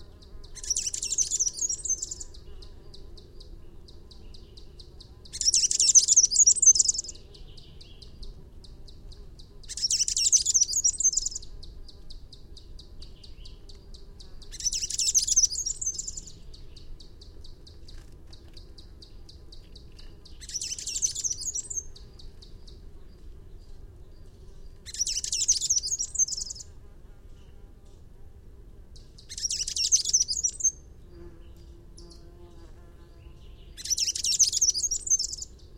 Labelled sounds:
Cinnamon-bellied Flowerpiercer (Diglossa baritula)
- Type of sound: song